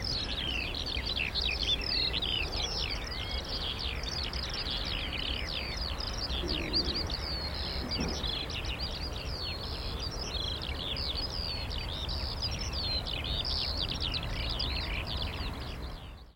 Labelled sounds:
Eurasian Skylark (Alauda arvensis)
- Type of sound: song
- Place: Berlin, Berlin, Germany
- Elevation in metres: 70
- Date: 2010-04-25 00:00